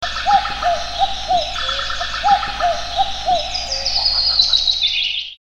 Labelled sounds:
Common Cuckoo (Cuculus canorus)
- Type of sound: song
- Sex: female, male
- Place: Riihiniemi, Hartola, Finland
- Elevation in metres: 110
- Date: 1987-05-26